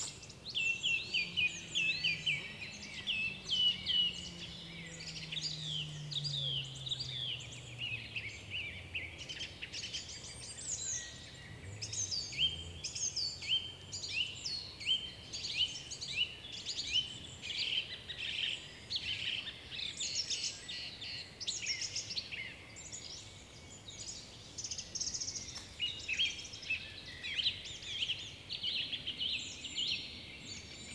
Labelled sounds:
Song Thrush (Turdus philomelos)
- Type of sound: song